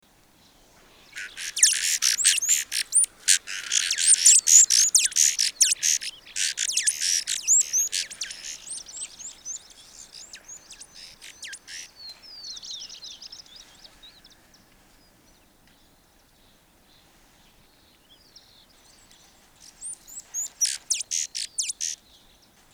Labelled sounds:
Fiery-throated Metaltail (Metallura eupogon)
- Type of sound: call
- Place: Maraynioc, Satipo Road, Junin, Peru
- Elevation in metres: 3700
- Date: 2013-11-11 10:00
- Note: natural vocalization; calls from three male birds chasing each other over a scrubby pasture on a steep, dry slope